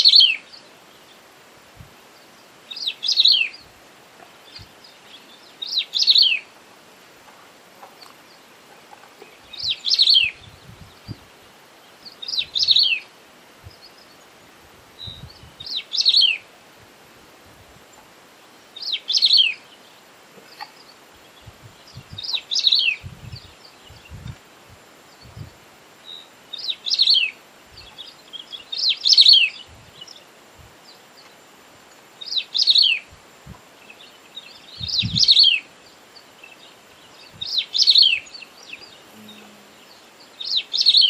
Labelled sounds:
Black-throated Saltator (Saltatricula atricollis)
- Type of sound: song